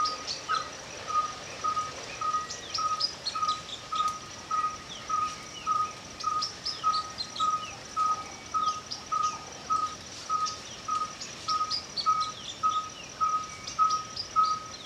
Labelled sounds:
Yellow-fronted Tinkerbird (Pogoniulus chrysoconus)
- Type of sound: song